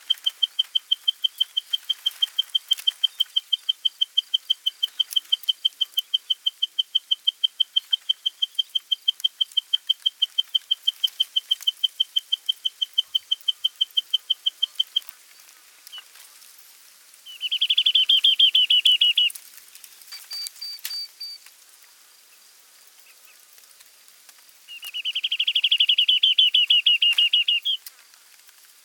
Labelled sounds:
Cricket Warbler (Spiloptila clamans)
- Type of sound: call, song
- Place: Oued Jenna, Western Sahara, Morocco
- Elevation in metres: 280
- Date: 2016-03-04 07:30